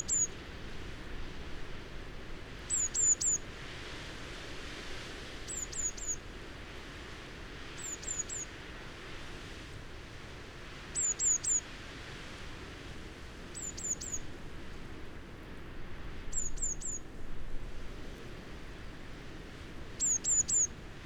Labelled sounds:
Eurasian Blue Tit (Cyanistes caeruleus)
- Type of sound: call